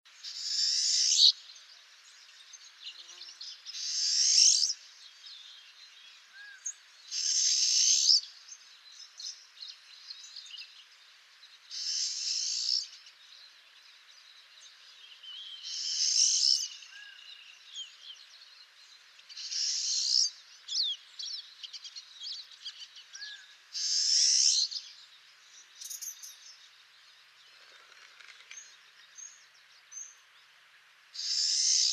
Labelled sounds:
Pine Siskin (Spinus pinus)
- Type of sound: call, song
- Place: Portal, Arizona, United States
- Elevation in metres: 1400
- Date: 2015-04-27 07:27
- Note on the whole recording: a group of a half dozen wintering (or migrating) birds sitting around in the crown of a tree not far from feeders; I think the only Lesser Goldfinch calls are in the 7:30 to 8:00 period; some periods of interesting song, regular calling